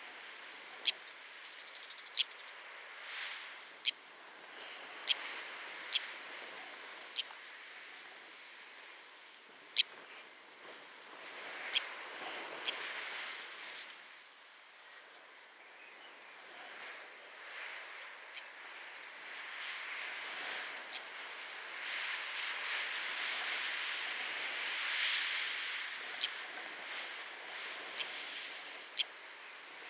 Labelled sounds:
Marmora's Warbler (Curruca sarda)
- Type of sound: call
- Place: Rogliano, Haute-Corse, Corse, France
- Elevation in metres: 0
- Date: 2019-04-06 07:00